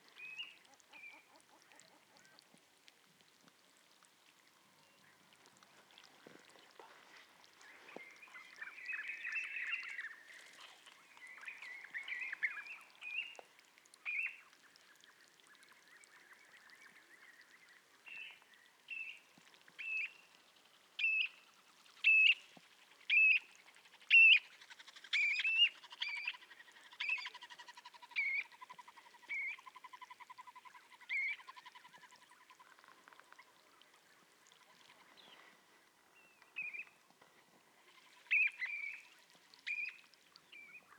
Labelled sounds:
Common Ringed Plover (Charadrius hiaticula)